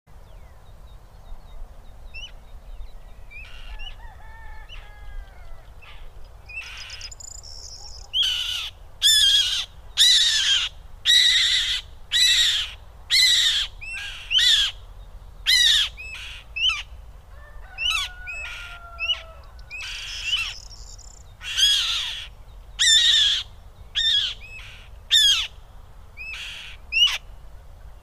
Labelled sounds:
Black-winged Kite (Elanus caeruleus)
- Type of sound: alarm call
- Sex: female, male
- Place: espartinas, sevilla, andalucía, Spain
- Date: 2017-03-18
- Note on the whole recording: Pareja de elanio azul expulsando una gran culebra de las cercanías de su nido. En estos días ha habido una gran bajada de temperatura y debido a ésto y a la temprana hora de la mañana el reptil se movía muy lentamente y tardó en marcharse. Esta pareja de elanios cría en un olivar avandonado cerca del pueblo donde la gente va a pasear y sacar sus mascotas. Los audios se han recogido utilizando pequeñas grabadoras que se colocan cerca del nido y de las atalayas donde los pájaros interactúan y donde el macho ofrece presas a la hembra para alimentar a sus cuatro muy crecidos pollos que están ya a punto de saltar del nido